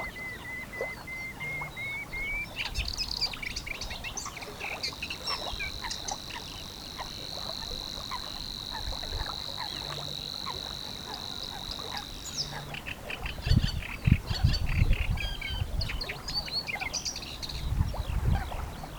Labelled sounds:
Moustached Warbler (Acrocephalus melanopogon)
- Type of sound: song